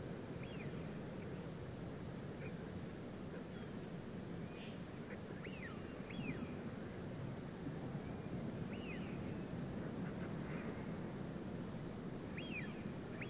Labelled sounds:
Redwing (Turdus iliacus)
- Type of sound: nocturnal flight call